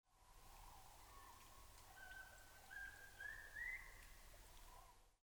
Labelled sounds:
Eurasian Pygmy Owl (Glaucidium passerinum)
- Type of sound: call
- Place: Akcja Siemianowka Bird Ringing Station (near Siemianowka), Podlaskie Voivodeship, Poland
- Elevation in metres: 150
- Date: 2021-09-07 05:00